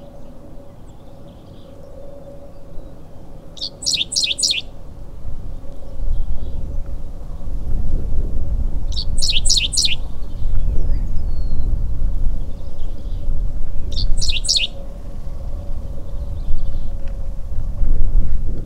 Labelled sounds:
Dickcissel (Spiza americana)
- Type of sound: song